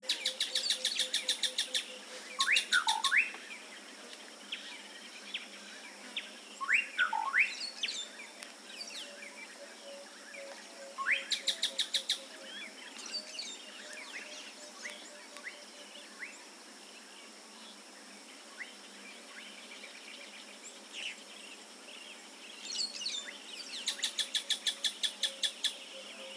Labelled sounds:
Grey-headed Kingfisher (Halcyon leucocephala)
- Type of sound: call
- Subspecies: leucocephala
- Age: adult
- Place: Meru National Park, Meru County, Kenya
- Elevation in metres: 650
- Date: 2024-03-08 07:42
- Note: Bird calling from perch in thorn tree about 15 feet high. Recording amplified and noise below 200 kHz removed using Audacity